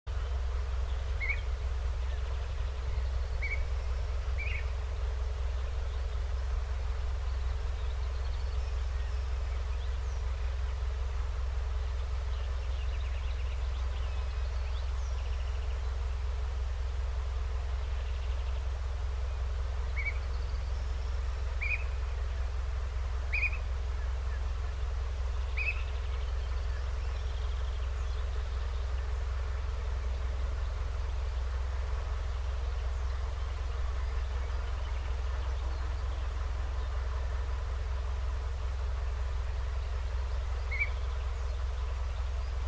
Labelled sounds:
Booted Eagle (Hieraaetus pennatus)
- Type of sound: call
- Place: castillo de las guardas, sevilla, andalucía, Spain
- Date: 2017-04-21
- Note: Llamada en nido. Hábitat en bosque mediterráneo de quercíneas